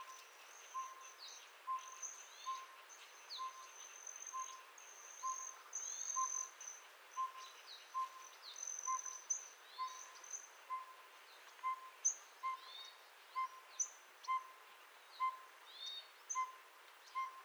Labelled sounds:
Northern Pygmy Owl (Glaucidium californicum)
- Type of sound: song